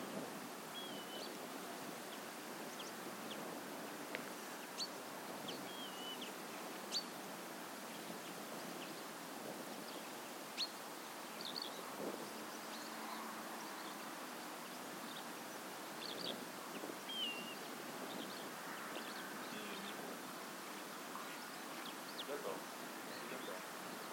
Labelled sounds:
Grey Plover (Pluvialis squatarola)
- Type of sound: flight call
- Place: Kortrijk, West-Vlaanderen, Vlaanderen, Belgium
- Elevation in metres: 50
- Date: 2019-10-14 11:00
- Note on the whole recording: unsure about this one